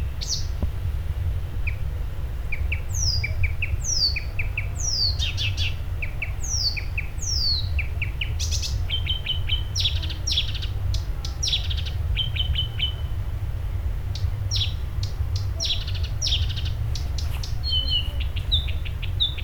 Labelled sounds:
Blyth's Reed Warbler (Acrocephalus dumetorum)
- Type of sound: song